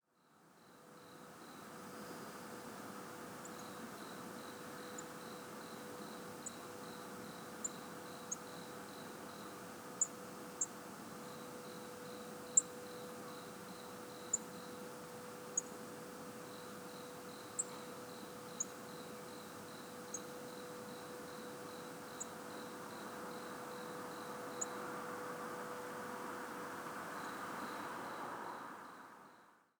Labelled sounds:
Yellow-browed Bunting (Emberiza chrysophrys)
- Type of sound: call, nocturnal flight call
- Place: Tianlin Community, Shanghai, China
- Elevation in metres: 10
- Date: 2022-11-08 02:56